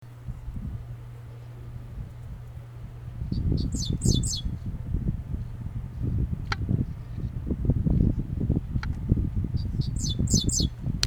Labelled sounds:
Dickcissel (Spiza americana)
- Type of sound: song
- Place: Buckeye, Larimer County, Colorado, United States
- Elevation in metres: 1700
- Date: 2015-07-25 14:30